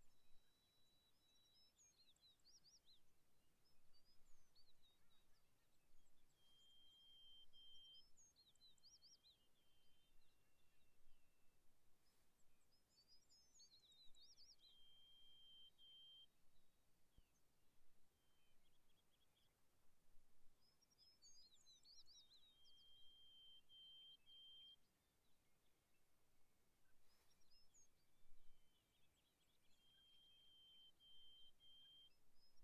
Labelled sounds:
Harris's Sparrow (Zonotrichia querula)
- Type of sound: song